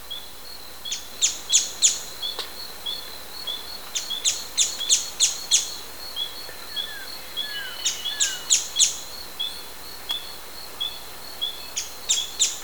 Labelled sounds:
Streak-capped Treehunter (Thripadectes virgaticeps)
- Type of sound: song
- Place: Bremen-Buenos Aires, Vereda Cruces, Filandia, Quindío, Colombia
- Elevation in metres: 1930
- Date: 2008-01-13 08:00
- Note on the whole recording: ID accurancy: 90%. Habitat: Low Shrubs near to Secondary humid forest. Code: OHM020A_1805 Thripadectes virgaticeps. Equipment: Marantz PMD 222 with Sennheiser ME 66, TDK 60 SA-II